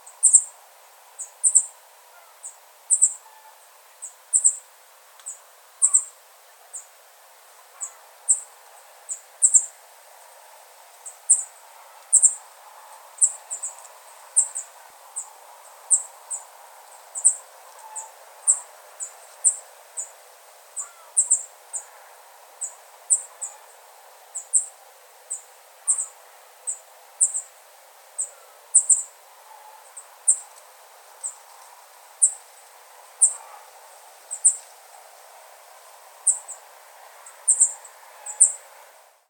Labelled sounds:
Cirl Bunting (Emberiza cirlus)
- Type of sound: call